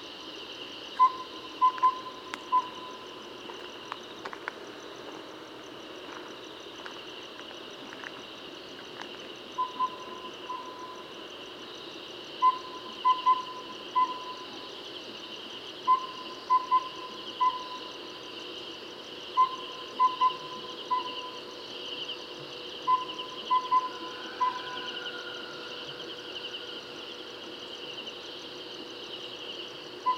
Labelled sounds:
Collared Owlet (Taenioptynx brodiei)
- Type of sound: song